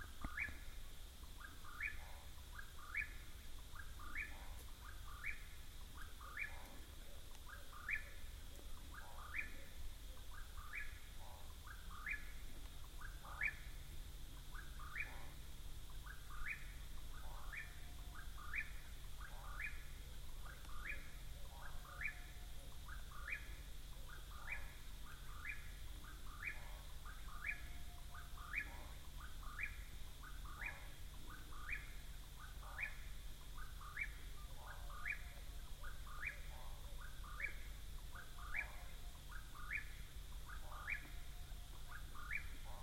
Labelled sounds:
Mexican Whip-poor-will (Antrostomus arizonae)
- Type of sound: song